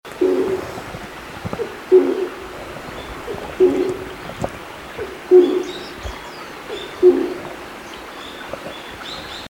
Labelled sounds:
Malayan Night Heron (Gorsachius melanolophus)
- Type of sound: call
- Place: Iriomotejima, Ryukyu Islands, Japan
- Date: 2002-01-02
- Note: bird calling from forest at night